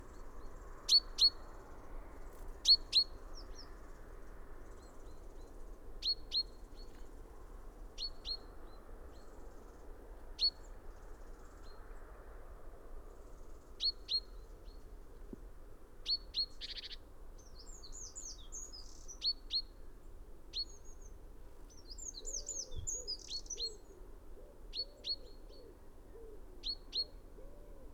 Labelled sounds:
Great Tit (Parus major)
- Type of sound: call
- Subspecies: newtoni
- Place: Ryedale District (near West Lutton), North Yorkshire, England, United Kingdom
- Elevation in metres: 100
- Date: 2019-01-21 08:11